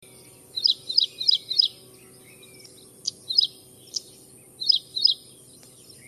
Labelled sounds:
Ashy Prinia (Prinia socialis)
- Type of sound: call, song
- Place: Pale-Velsao, Goa, India
- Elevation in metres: 10
- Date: 2014-06-22 09:30